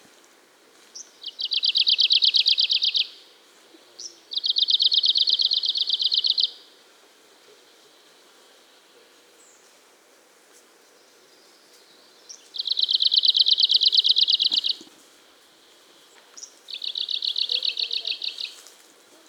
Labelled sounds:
Arctic Warbler (Phylloscopus borealis)
- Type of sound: song
- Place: Kabansk, Kabansky District, Buryatiya Republits, Russian Federation
- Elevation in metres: 460
- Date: 2019-06-21 05:00